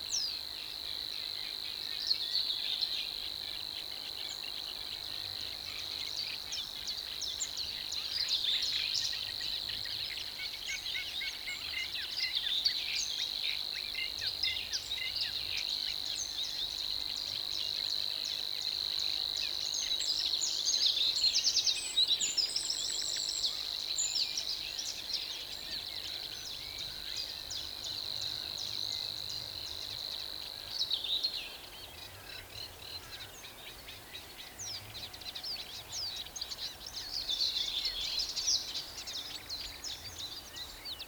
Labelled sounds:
Savi's Warbler (Locustella luscinioides)
- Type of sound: song